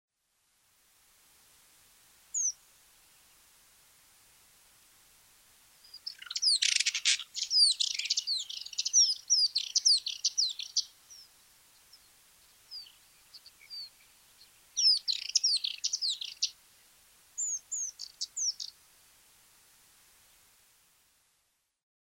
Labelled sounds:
Red-tailed Comet (Sappho sparganurus)
- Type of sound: song
- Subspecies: sapho
- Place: Sierra Chica, Villa Gral Belgrano, Calamuchita, Cordoba, Argentina
- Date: 2009-11-20